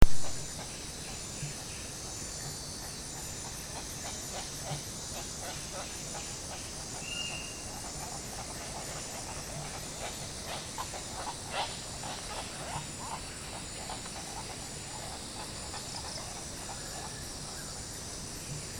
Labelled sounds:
Large Green Pigeon (Treron capellei)
- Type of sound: call
- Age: adult
- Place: Tanintharyi (near Chaung-nauk-pyan), Myeik, Tanintharyi Region, Myanmar
- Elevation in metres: 120
- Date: 2015-05-26 17:30